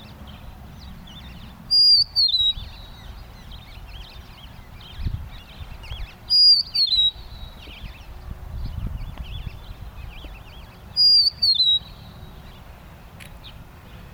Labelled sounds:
Rufous-naped Lark (Mirafra africana)
- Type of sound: song